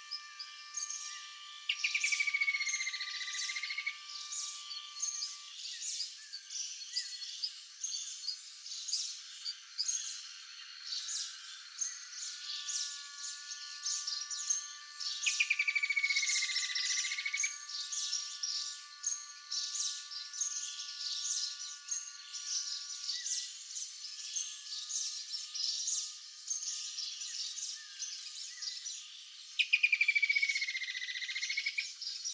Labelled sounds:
Straight-billed Woodcreeper (Dendroplex picus)
- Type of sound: dawn song